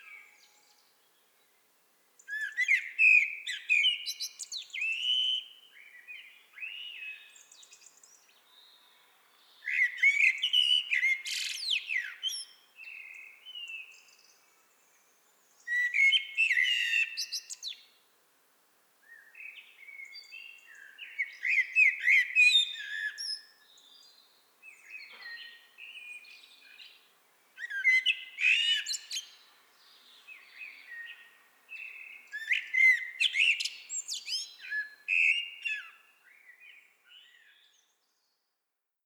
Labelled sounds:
Common Blackbird (Turdus merula)
- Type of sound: song